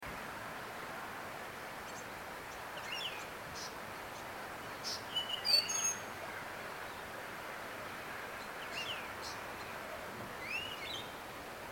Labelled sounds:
Brown Thornbill (Acanthiza pusilla)
- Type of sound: song
- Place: Mornington Park/Esplanade (near Mornington), Shire of Mornington Peninsula, Victoria, Australia
- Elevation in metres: 10
- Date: 2021-03-06 09:30
- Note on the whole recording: Several birds calling while feeding in trees